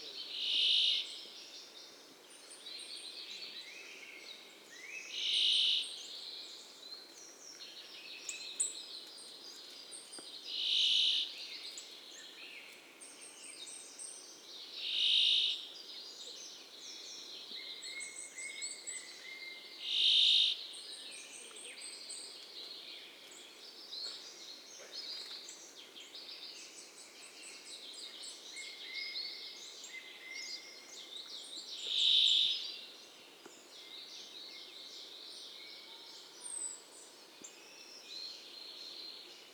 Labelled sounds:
Brambling (Fringilla montifringilla)